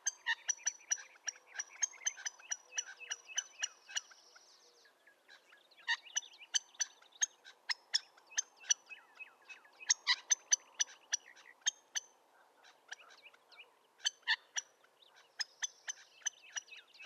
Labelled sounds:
Gambel's Quail (Callipepla gambelii)
- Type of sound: call